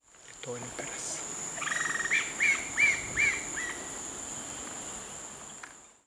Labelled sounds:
Cream-colored Woodpecker (Celeus flavus)
- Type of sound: call
- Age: adult
- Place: Careiro, Amazonas, Brazil
- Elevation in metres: 20
- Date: 2019-03-27 15:30
- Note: Dense and humid roadside bush with scattered trees. Two birds in the move, the call was kind of a contact call